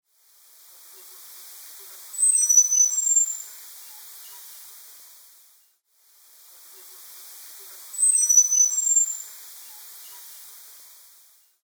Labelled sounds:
Barred Fruiteater (Pipreola arcuata)
- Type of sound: song
- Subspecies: arcuata
- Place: Esmeraldas: Cayapachupa, Cordillera de Toisán, Cotacachi-Cayapas Ecological Reserve, Ecuador
- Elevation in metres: 3200